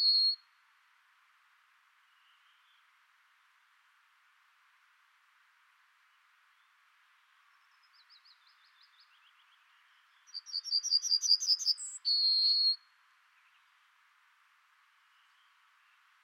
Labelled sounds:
Yellowhammer (Emberiza citrinella)
- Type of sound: song